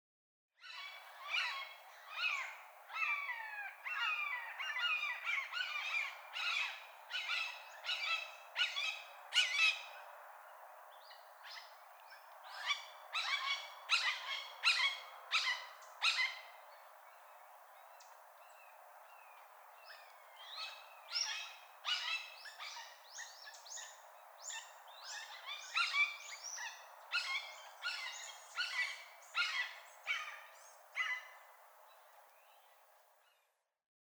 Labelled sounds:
Red-shouldered Hawk (Buteo lineatus)
- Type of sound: flight call
- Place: Oak Hammock Trail, Merritt Island NWR, Brevard County, Florida, United States
- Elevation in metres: 0
- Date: 2013-09-25 08:22